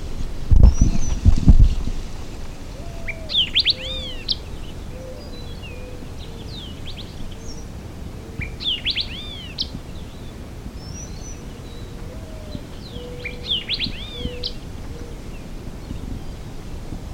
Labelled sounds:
White-eyed Vireo (Vireo griseus)
- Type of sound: song